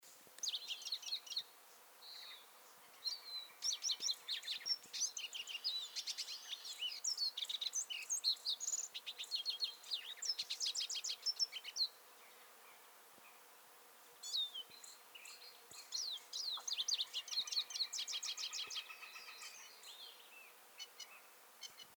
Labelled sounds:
Lesser Goldfinch (Spinus psaltria)
- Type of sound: call, song
- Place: La Corona Abajo, Sierra San Pedro Martir, Baja California, Mexico
- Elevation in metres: 2000
- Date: 2006-05-11